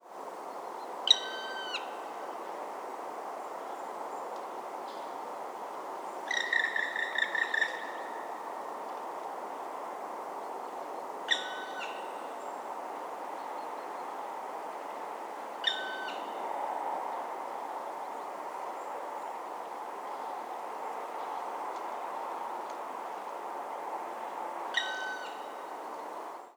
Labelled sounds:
Black Woodpecker (Dryocopus martius)
- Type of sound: call, flight call
- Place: Kåddis, Umeå, Västerbottens län, Sweden
- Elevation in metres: 60
- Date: 2017-10-06 07:30